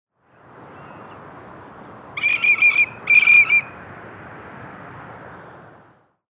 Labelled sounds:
Willet (Tringa semipalmata)
- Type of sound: flight call
- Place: Tijuana Slough NWR, trail from south end of 5th street, Imperial Beach, California, United States
- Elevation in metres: 0
- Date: 2017-01-07 07:45